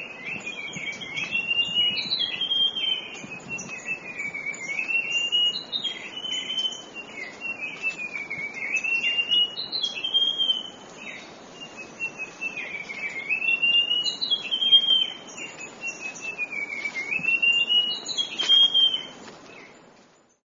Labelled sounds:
Russet-crowned Warbler (Myiothlypis coronata)
- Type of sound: song